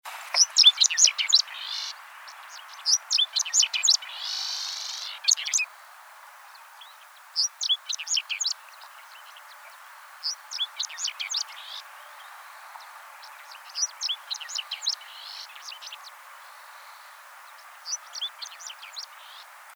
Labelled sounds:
Correndera Pipit (Anthus correndera)
- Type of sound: song
- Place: La Paz Department, Bolivia
- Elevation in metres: 4000
- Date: 2009-09-26 08:30
- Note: Some songs in flight (same bird as in XC150488) over tall grassy marsh in puna